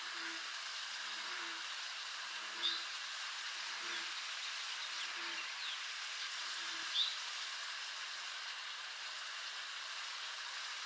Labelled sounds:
Song Sparrow (Melospiza melodia)